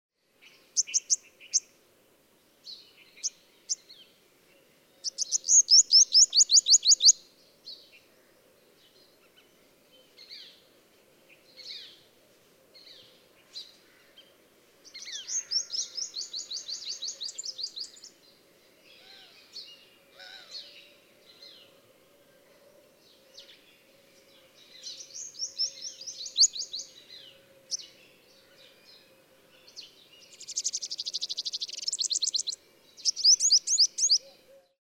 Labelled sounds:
Purple Sunbird (Cinnyris asiaticus)
- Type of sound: call, song
- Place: Jodhpur, Jodhpur, Rajasthan, India
- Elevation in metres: 220
- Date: 2019-02-24 07:30